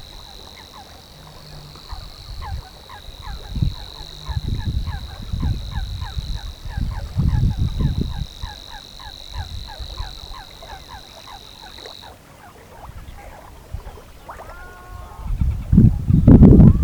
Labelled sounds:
Savi's Warbler (Locustella luscinioides)
- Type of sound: song